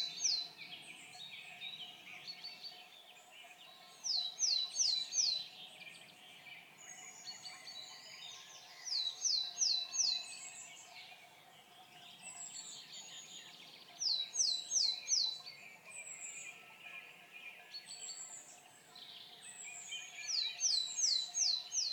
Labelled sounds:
Willow Tit (Poecile montanus)
- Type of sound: song